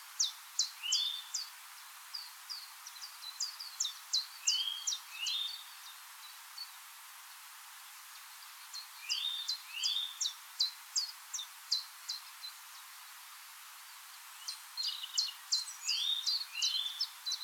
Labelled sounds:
European Robin (Erithacus rubecula)
- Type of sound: song